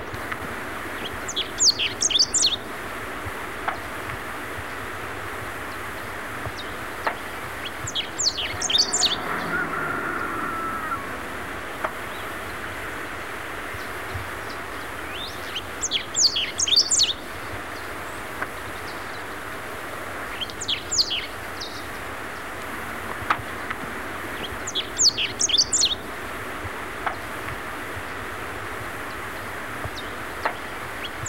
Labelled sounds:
Chestnut-breasted Mountain Finch (Poospizopsis caesar)
- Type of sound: call
- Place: below Abra M'alaga, Dpto. Cuzco, Peru